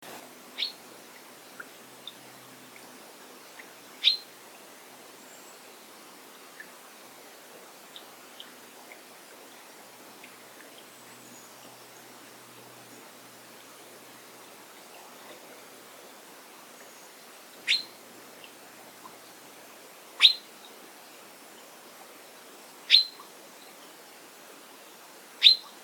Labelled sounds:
Common Chaffinch (Fringilla coelebs)
- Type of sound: call
- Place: Augsburg, Siebentischwald, east of past Behringer Hof, Germany
- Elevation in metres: 500
- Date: 2017-08-25 11:30